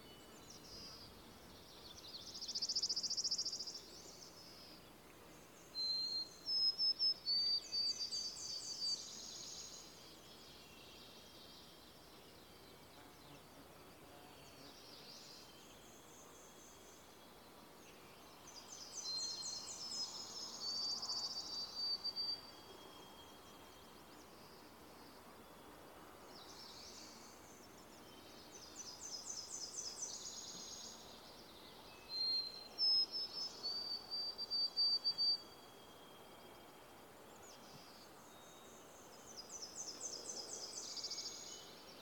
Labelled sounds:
White-throated Sparrow (Zonotrichia albicollis)